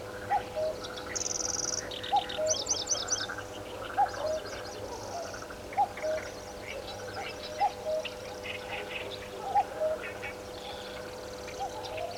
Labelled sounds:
Pallas's Grasshopper Warbler (Helopsaltes certhiola)
- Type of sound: song